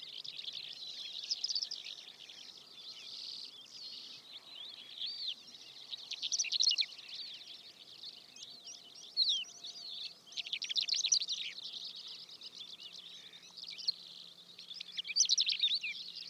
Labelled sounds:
Greater Short-toed Lark (Calandrella brachydactyla)